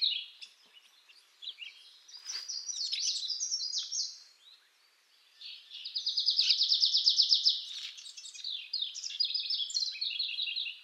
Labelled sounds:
Red-faced Warbler (Cardellina rubrifrons)
- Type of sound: song